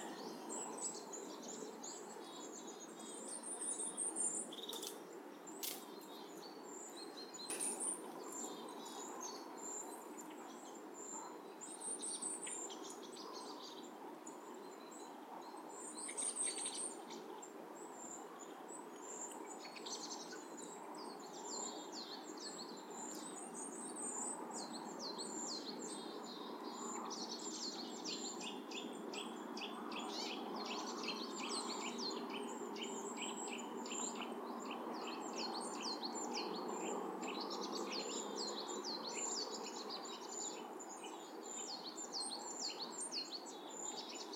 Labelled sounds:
Goldcrest (Regulus regulus)
- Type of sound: call